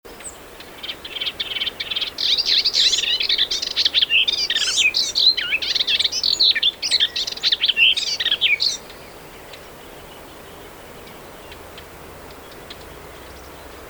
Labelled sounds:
Melodious Warbler (Hippolais polyglotta)
- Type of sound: song
- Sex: male
- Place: Vreia de Jales, Vila Pouca de Aguiar, Vila Real, Portugal
- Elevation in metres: 650
- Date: 2016-06-13 08:00